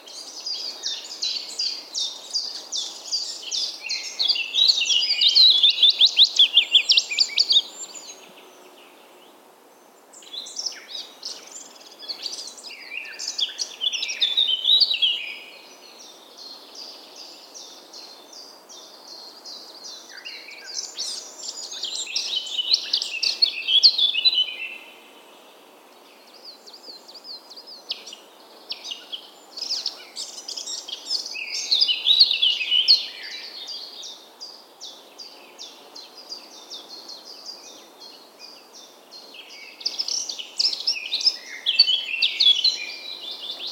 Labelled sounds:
Willow Warbler (Phylloscopus trochilus)
- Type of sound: song